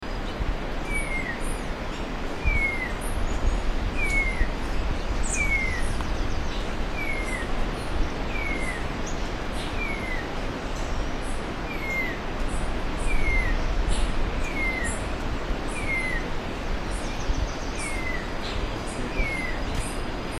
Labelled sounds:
Slaty-capped Shrike-Vireo (Vireolanius leucotis)
- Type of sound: song
- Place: Tunnel near Tarapoto, San Martin, Peru
- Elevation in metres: 1000
- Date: 2006-09-26 06:00